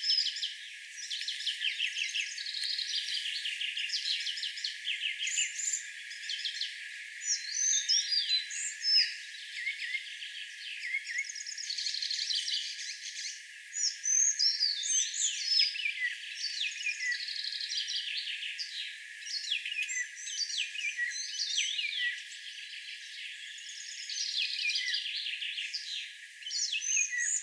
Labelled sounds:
Collared Flycatcher (Ficedula albicollis)